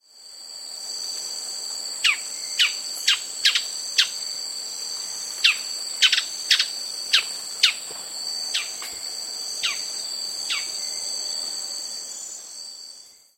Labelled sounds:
Coraya Wren (Pheugopedius coraya)
- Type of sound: call
- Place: Roura, Beauséjour, French Guiana
- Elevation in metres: 110
- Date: 2019-09-02 09:30